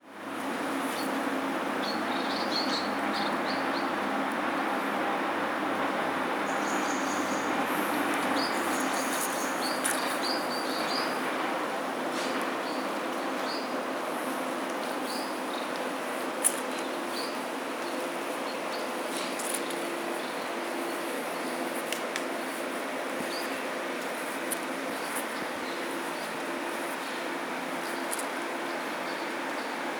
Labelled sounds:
White-rumped Munia (Lonchura striata)
- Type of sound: flight call
- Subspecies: swinhoei
- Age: adult
- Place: Taiwan (near Jiji), Nantou County, Taiwan Province, Taiwan
- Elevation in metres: 260
- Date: 2021-01-12 08:35